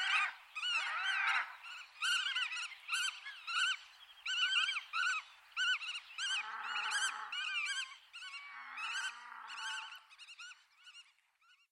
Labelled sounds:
Black-tailed Godwit (Limosa limosa)